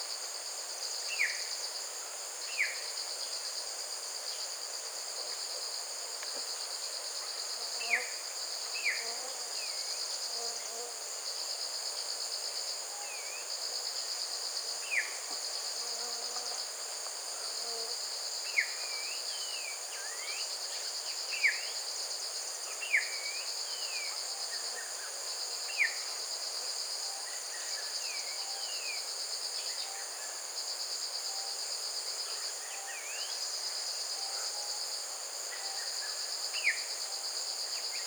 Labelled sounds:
Black-winged Oriole (Oriolus nigripennis)
- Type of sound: call
- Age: adult
- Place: Campala, Quebo, Tombali, Guinea-Bissau
- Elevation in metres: 30
- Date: 2023-06-12 08:30